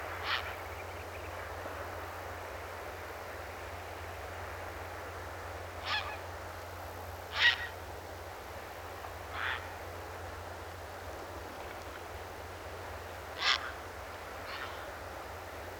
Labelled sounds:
Grey Heron (Ardea cinerea)
- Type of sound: call, nocturnal flight call
- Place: Île-de-Sein, Finistère, Bretagne, France
- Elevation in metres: 0
- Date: 2020-09-01 01:00